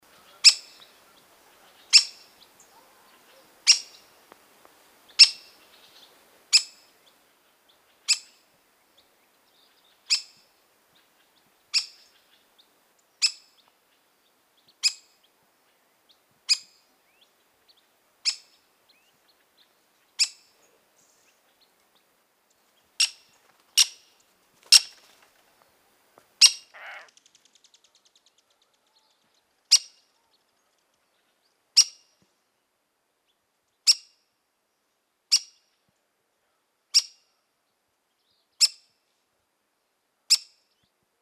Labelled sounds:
Squirrel Cuckoo (Piaya cayana)
- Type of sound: call
- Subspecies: mexicana
- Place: Palo Injerto, Reserva Monte Mojino, Álamos, Sonora, Mexico
- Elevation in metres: 400
- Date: 2014-12-15 07:31
- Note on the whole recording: came very close, marginally over-recorded a couple of times, but some good stretches, e.g., after 0:45; several types of call